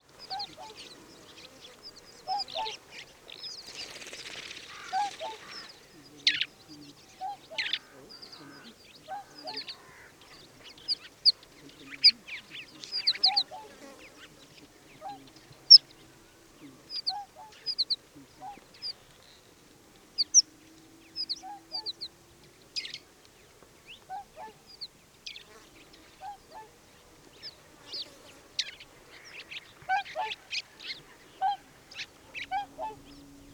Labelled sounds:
Horned Lark (Eremophila alpestris)
- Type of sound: flight call
- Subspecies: brandti
- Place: Durgun, Khovd, Mongolia
- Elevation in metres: 1200
- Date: 2022-09-03 09:00